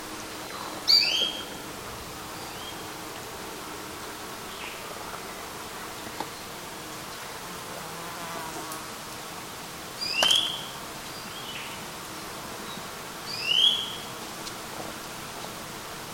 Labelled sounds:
Iiwi (Drepanis coccinea)
- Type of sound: call
- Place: puuoo1502w, Kipuka Ainahou, Pu'u 'O'o Trail, Hawaii County, Hawaii, United States
- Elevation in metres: 1800
- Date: 2017-08-19 14:32
- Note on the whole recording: Iiwis clearly seen in the vicinity, but that's no guarantee they are the source of the call. Quite similar to some of the calls in XC27365, which is Iiwi (Vestiaria coccinea). Sony PCM-M10 internal microphones with Reinhardt windscreen